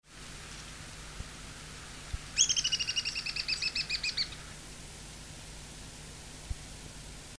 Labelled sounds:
Black-crested Tit-Tyrant (Anairetes nigrocristatus)
- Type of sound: song
- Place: Utuana, Canton Calvas, Loja, Ecuador
- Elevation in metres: 2500
- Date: 1998-04-24